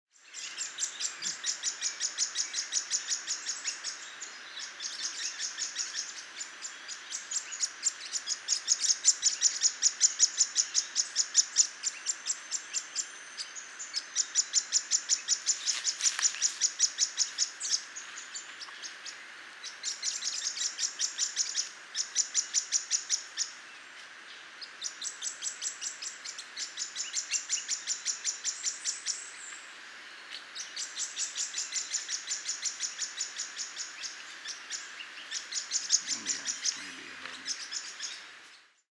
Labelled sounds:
Checker-throated Stipplethroat (Epinecrophylla fulviventris)
- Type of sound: call
- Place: Achiote road, Panama
- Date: 2015-03-07 08:00